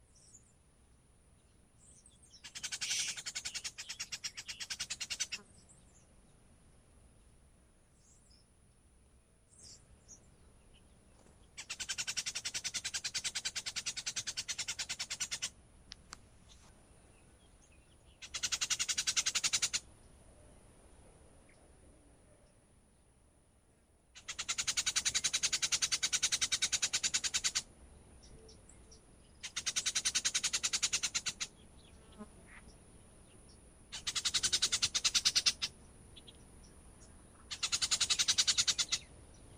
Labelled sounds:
Veracruz Wren (Campylorhynchus rufinucha)
- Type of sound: alarm call
- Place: Veracruz, Veracruz, Mexico
- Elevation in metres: 20
- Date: 2020-03-09 10:30